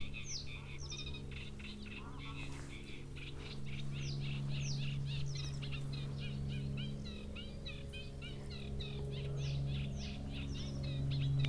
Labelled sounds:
Eurasian Reed Warbler (Acrocephalus scirpaceus)
- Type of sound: song
- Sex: male
- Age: adult
- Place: Lake Takern, Sweden
- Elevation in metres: 100
- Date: 2022-05-22 15:14